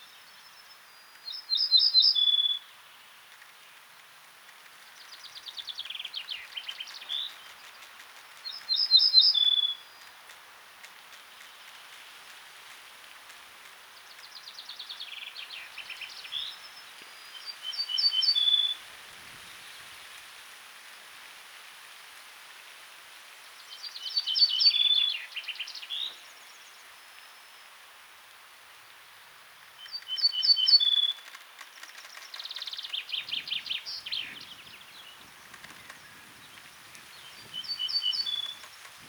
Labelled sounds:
Ortolan Bunting (Emberiza hortulana)
- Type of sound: song